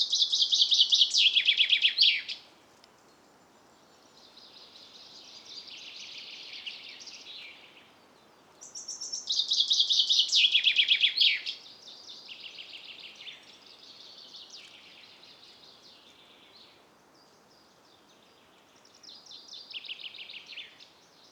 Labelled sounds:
Common Chaffinch (Fringilla coelebs)